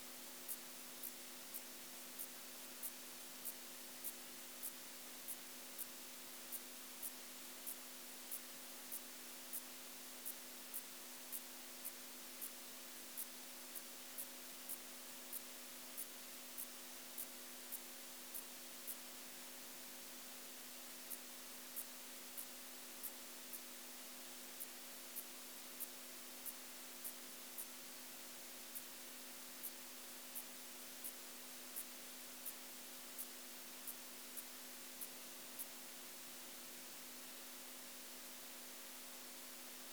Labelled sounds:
Aeropedellus variegatus
- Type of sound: calling song